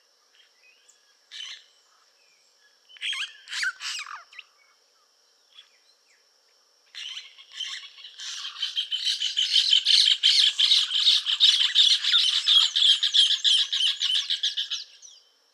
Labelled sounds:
Yellow-rumped Cacique (Cacicus cela)